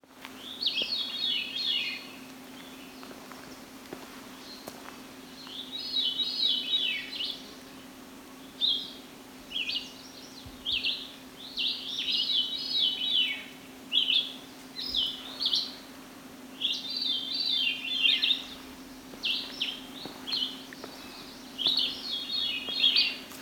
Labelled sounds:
Veery (Catharus fuscescens)
- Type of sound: song
- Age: adult
- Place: Mt Pisgah Campground, Haywood Cty, North Carolina, United States
- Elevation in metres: 1500
- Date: 2020-06-23 09:00